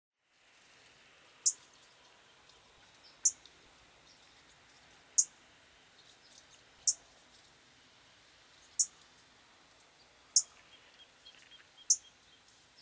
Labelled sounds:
Orange-crowned Warbler (Leiothlypis celata)
- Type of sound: call
- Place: Fort Rosecrans National Cemetery, San Diego, California, United States
- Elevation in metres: 100
- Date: 2018-10-21 08:22